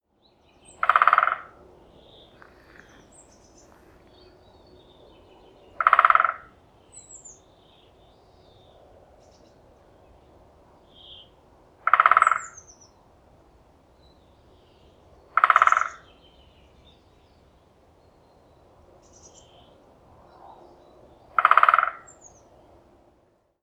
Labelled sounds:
Great Spotted Woodpecker (Dendrocopos major)
- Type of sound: drumming
- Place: Verdalsora, Verdal, Nord-Trøndelag, Norway
- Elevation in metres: 0
- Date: 2015-03-12 06:00